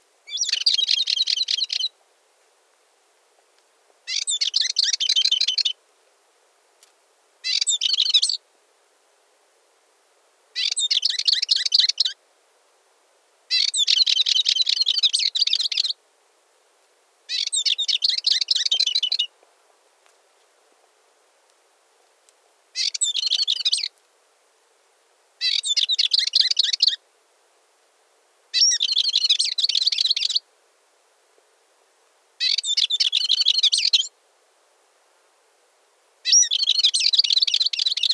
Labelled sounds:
Balearic Warbler (Curruca balearica)
- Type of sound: song
- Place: Serra de Tramuntana (near Pollença), Illes Balears, Illes Balears, Spain
- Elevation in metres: 180
- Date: 2017-03-08 16:45
- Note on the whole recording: Bird singing very close, low down in bush after playback of it's own song. Low Mediterranean scrubland vegetation on stony slope with scattered taller bushes frequently used as song-perches